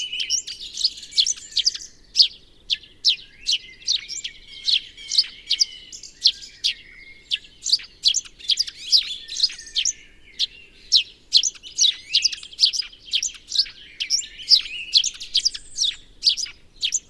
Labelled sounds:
Eurasian Tree Sparrow (Passer montanus)
- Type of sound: call